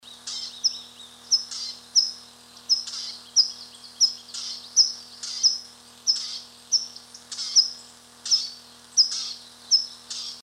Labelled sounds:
Tree Pipit (Anthus trivialis)
- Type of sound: alarm call
- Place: Barda, Ekhirit-Bulagatsky District, Irkutskaya oblast', Russian Federation
- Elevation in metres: 500
- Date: 1993-06-27 14:00